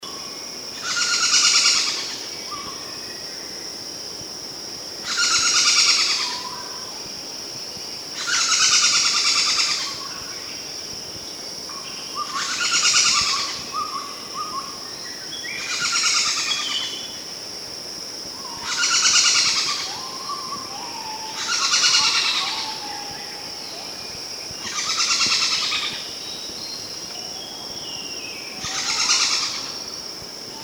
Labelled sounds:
Olive-backed Woodpecker (Gecinulus rafflesii)
- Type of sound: call
- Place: Jelebu District (near Simpang Pertang), Negeri Sembilan, Malaysia
- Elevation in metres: 130
- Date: 1984-08-07 08:30